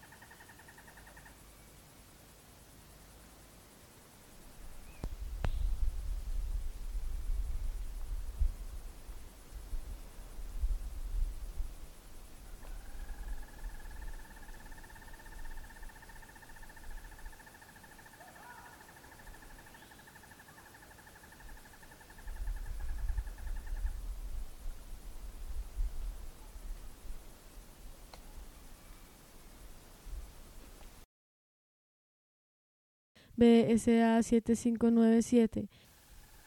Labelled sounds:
Ash-colored Tapaculo (Myornis senilis)